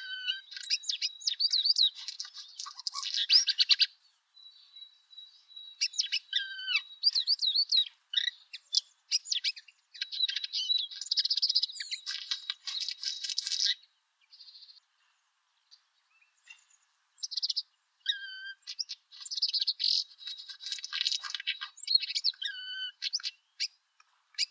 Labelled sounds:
Black Redstart (Phoenicurus ochruros)
- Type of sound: song